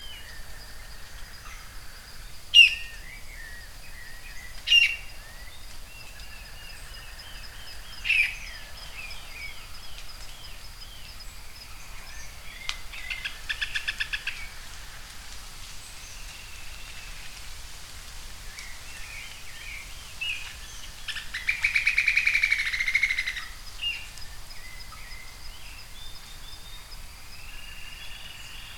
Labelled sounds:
Great Xenops (Megaxenops parnaguae)
- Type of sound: call, song
- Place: Chapada de Araripe, Ceará, Brazil
- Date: 2004-01-29 09:00
- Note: ID certainty 100%. (Archiv. tape 304 side A track 20 seq. B)